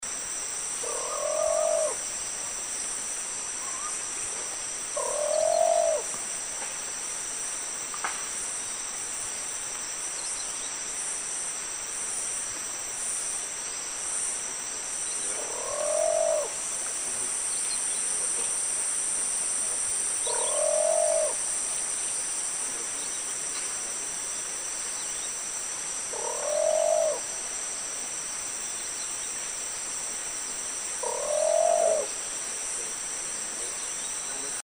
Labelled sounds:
Dusky Pigeon (Patagioenas goodsoni)
- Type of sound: call
- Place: Sendero El Valle - Utria (first part), Colombia
- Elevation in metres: 30
- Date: 2014-03-06